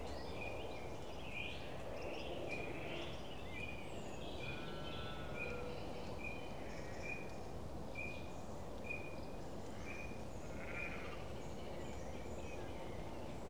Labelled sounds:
Eurasian Teal (Anas crecca)
- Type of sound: call